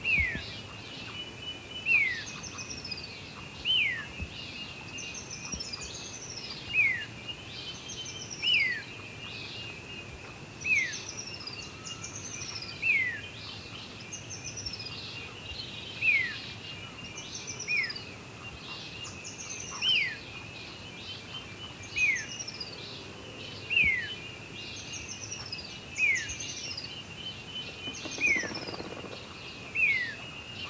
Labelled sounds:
Santa Marta Bush Tyrant (Myiotheretes pernix)
- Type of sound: dawn song